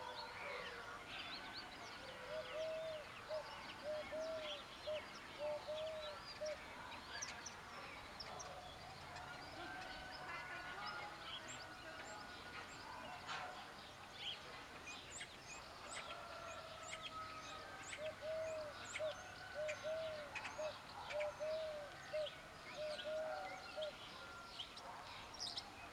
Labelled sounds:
Common Starling (Sturnus vulgaris)
- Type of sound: song